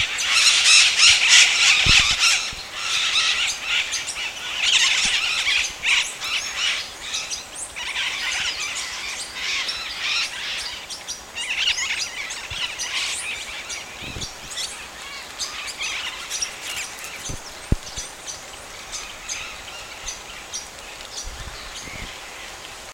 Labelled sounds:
Blue-crowned Parakeet (Thectocercus acuticaudatus)
- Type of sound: song